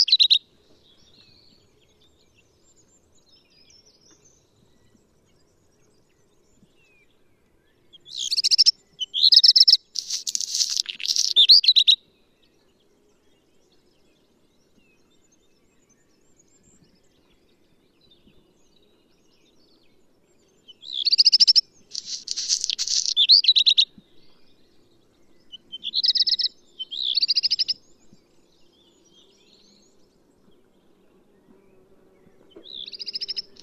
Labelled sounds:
Black Redstart (Phoenicurus ochruros)
- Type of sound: song